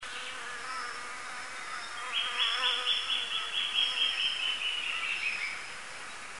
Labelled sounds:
Olivaceous Woodcreeper (Sittasomus griseicapillus)
- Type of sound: song
- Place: Parapetiguasu, Serrania Imboche, Santa Cruz, Bolivia
- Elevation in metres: 1100
- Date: 2004-08-04 6:29